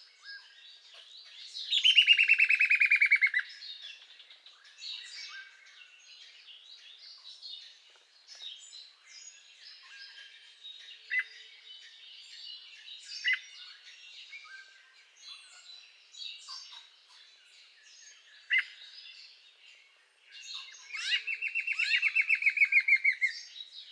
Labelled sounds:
Ivory-billed Woodcreeper (Xiphorhynchus flavigaster)
- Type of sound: song